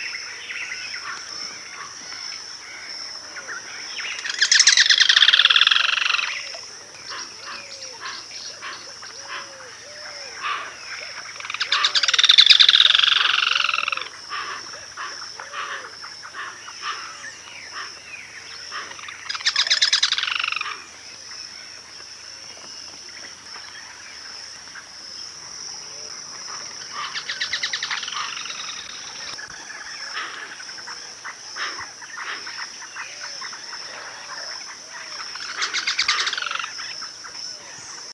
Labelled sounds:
Yellow-chinned Spinetail (Certhiaxis cinnamomeus)